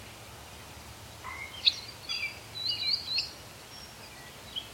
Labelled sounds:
Solitary Sandpiper (Tringa solitaria)
- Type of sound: call
- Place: Morningtide Open Space, Marrowstone, Jefferson County, Washington, United States
- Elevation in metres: 20
- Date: 2021-05-11 09:30